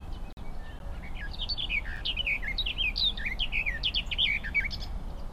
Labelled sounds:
Garden Warbler (Sylvia borin)
- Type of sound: song
- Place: Dahme-Spreewald (near Heidesee), Brandenburg, Germany
- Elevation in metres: 30
- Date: 2014-05-24 08:25